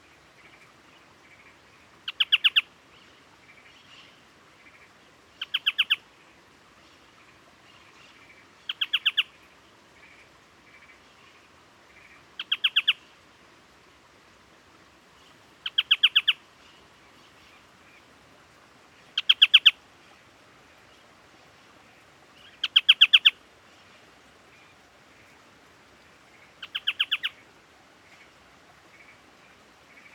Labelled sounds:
Ochre-flanked Tapaculo (Eugralla paradoxa)
- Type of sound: song